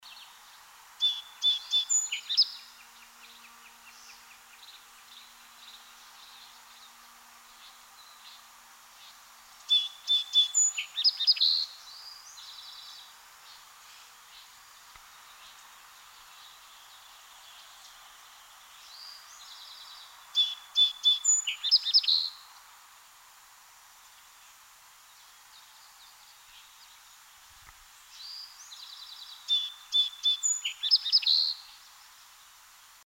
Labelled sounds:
Song Sparrow (Melospiza melodia)
- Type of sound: song
- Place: San Pedro River National Conservation Area (San Pedro House), Cochise County, Arizona, United States
- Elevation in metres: 1200
- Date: 2016-08-19 06:00